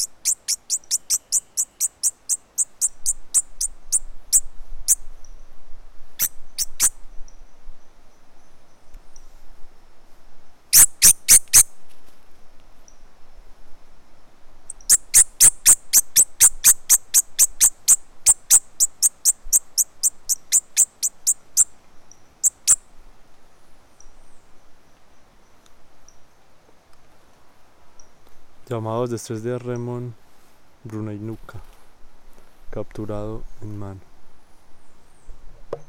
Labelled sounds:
Chestnut-capped Brushfinch (Arremon brunneinucha)
- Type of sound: call, song
- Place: Reserva Natural río Ñambí, Vereda el Barro, Altaquer, Barbacoas, Nariño, Colombia
- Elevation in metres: 1400
- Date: 2013-05-13 10:30
- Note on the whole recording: Llamados de estrés de un individuo capturado en red de niebla. Número de Catalogo OHM 1206